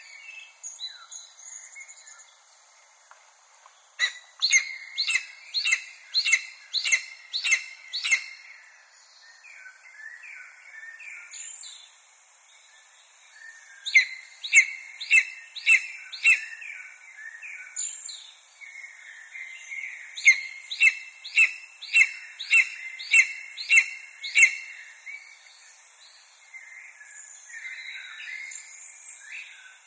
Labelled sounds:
Lesser Spotted Eagle (Clanga pomarina)
- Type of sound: call